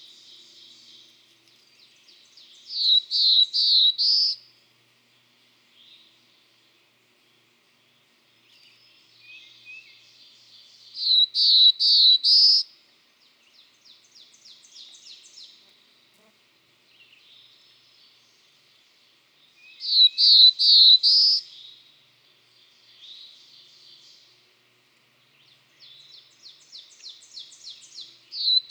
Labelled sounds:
Black-throated Blue Warbler (Setophaga caerulescens)
- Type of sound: song